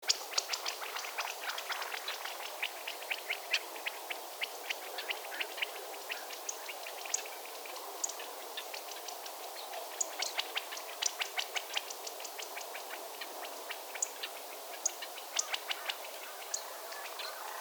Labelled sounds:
California Quail (Callipepla californica)
- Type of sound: call
- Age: adult
- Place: NW Oak Island Rd, Sauvie Island, Multnomah County, Oregon, United States
- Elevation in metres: 10
- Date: 2019-11-06 11:50